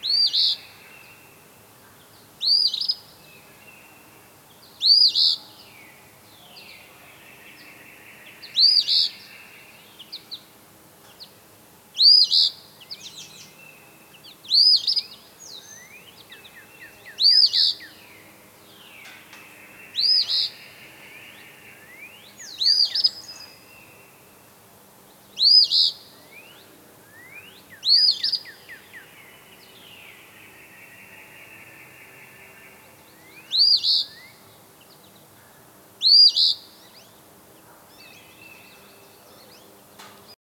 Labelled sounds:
Eastern Phoebe (Sayornis phoebe)
- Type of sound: song